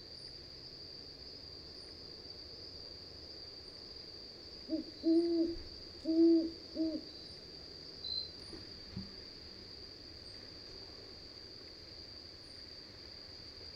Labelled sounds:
Great Horned Owl (Bubo virginianus)
- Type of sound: call